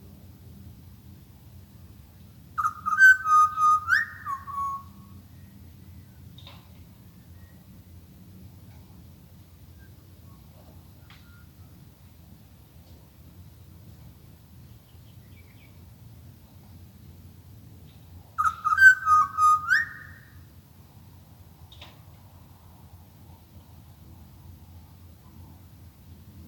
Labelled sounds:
Pied Butcherbird (Cracticus nigrogularis)
- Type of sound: dawn song